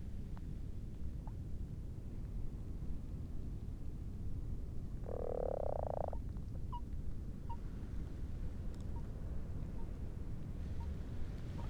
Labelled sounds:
Common Frog (Rana temporaria)
- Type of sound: advertisement call